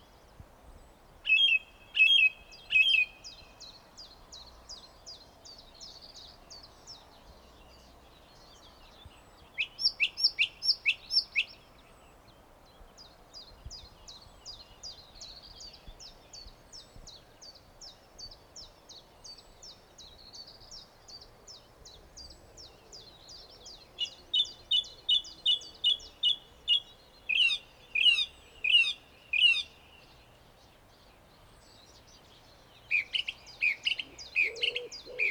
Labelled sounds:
Song Thrush (Turdus philomelos)
- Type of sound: song
- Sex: male
- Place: Pontorson, Manche, Normandie, France
- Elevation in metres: 20
- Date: 2020-05-04 09:00